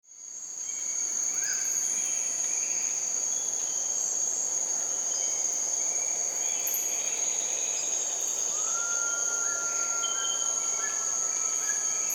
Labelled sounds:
White-winged Potoo (Nyctibius leucopterus)
- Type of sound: call, song
- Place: Régina, montagne tortue, French Guiana
- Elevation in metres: 50
- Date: 2010-09-08
- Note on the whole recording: Response to playback, early morning